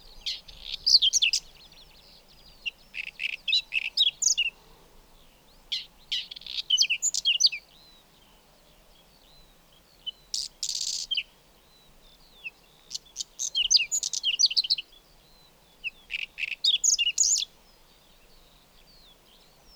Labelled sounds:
Whinchat (Saxicola rubetra)
- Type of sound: song